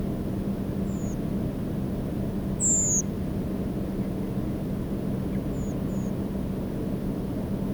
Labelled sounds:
Redwing (Turdus iliacus)
- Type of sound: nocturnal flight call
- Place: Marki, Wołomin County, Masovian Voivodeship, Poland
- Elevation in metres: 80
- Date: 2020-04-08 03:30